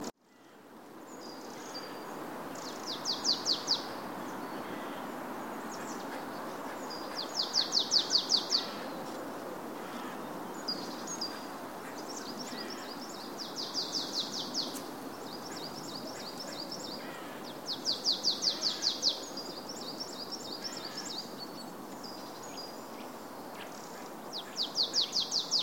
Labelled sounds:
Marsh Tit (Poecile palustris)
- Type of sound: call
- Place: Thetford Forest Park (near Santon Downham), Suffolk, England, United Kingdom
- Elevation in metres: 40
- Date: 2017-02-14 14:30
- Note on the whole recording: No modification apart from amplification River Side Lombardy poplar Plantation and then flew across river to some pines